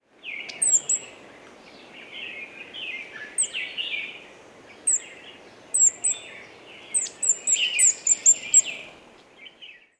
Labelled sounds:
Mauritius Fody (Foudia rubra)
- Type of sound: call
- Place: Alexandra Falls Car Park, Black River Gorges National Park, Savanne District, Mauritius
- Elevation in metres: 650
- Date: 2017-10-04 16:10